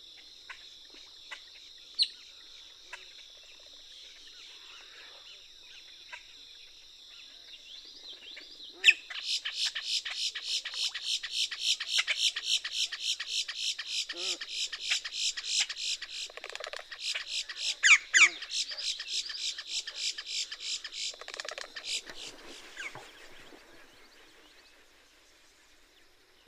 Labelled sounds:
Boat-tailed Grackle (Quiscalus major)
- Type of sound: song